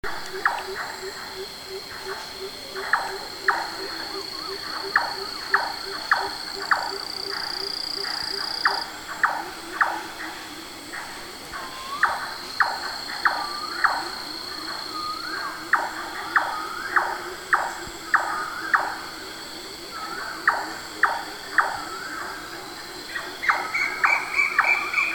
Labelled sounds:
Large-tailed Nightjar (Caprimulgus macrurus)
- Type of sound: song
- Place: Baan Maka Chalet, near Kaeng Krachan NP, Phetchaburi, Thailand
- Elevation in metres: 140
- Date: 2014-03-14 05:45